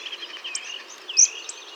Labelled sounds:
Hawfinch (Coccothraustes coccothraustes)
- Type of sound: flight call
- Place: Corbreuse, Essonne, Île-de-France, France
- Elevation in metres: 150
- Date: 2020-01-18 09:00